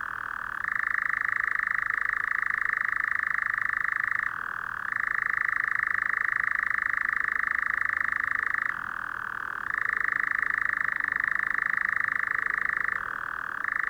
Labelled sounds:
European Nightjar (Caprimulgus europaeus)